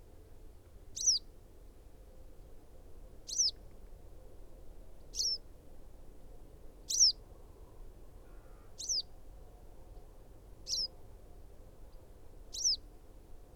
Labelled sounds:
Western Yellow Wagtail (Motacilla flava)